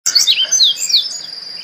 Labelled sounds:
Double-collared Seedeater (Sporophila caerulescens)
- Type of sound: song
- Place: Vila residencial usina GPS Copel, Antonina, Paraná, Brazil
- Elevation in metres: 130
- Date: 2017-11-08 07:24